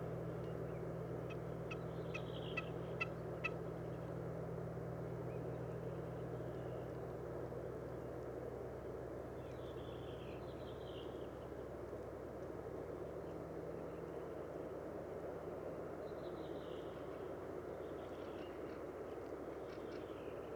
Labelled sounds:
Common Snipe (Gallinago gallinago)